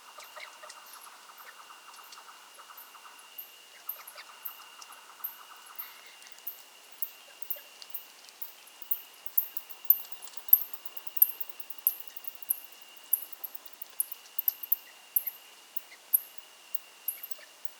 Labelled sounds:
Griffon Vulture (Gyps fulvus)
- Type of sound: call